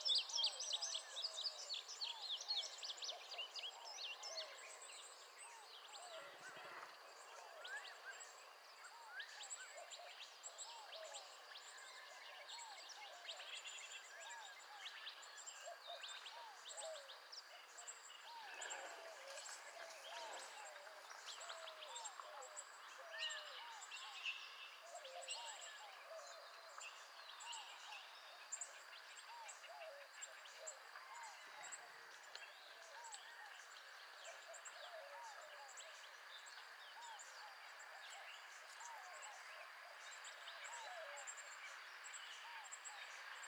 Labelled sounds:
Varied Bunting (Passerina versicolor)